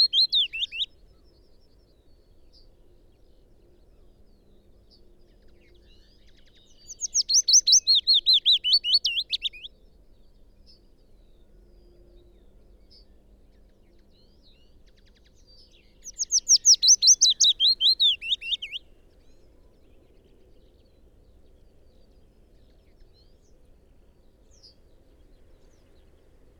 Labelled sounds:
Willow Warbler (Phylloscopus trochilus)
- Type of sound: song